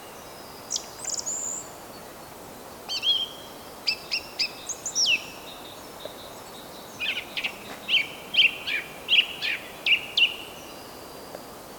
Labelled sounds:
Song Thrush (Turdus philomelos)
- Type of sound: song